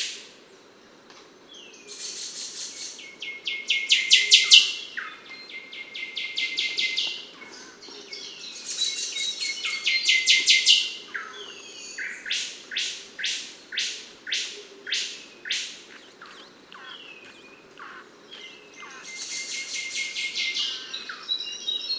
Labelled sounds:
Regent Whistler (Pachycephala schlegelii)
- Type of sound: song